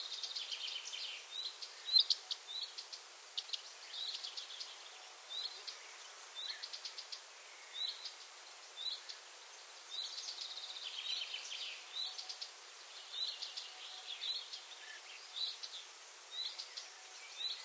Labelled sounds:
Common Redstart (Phoenicurus phoenicurus)